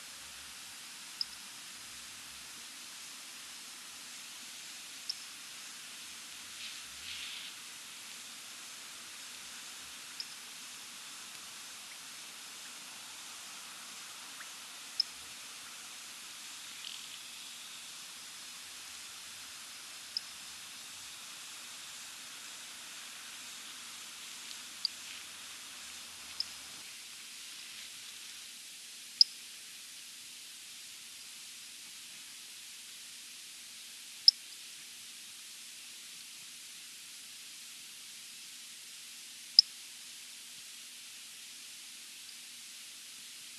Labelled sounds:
Sickle-winged Nightjar (Eleothreptus anomalus)